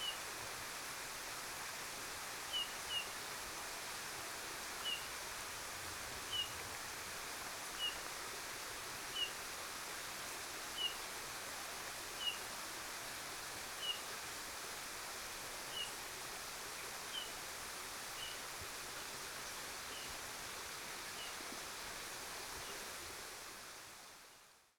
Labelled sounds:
Eurasian Bullfinch (Pyrrhula pyrrhula)
- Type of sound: call